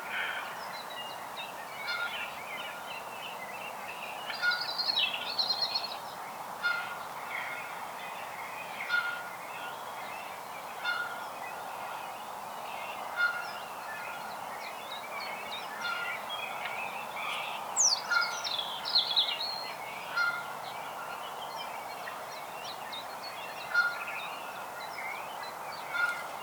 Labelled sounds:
Common Reed Bunting (Emberiza schoeniclus)
- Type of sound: call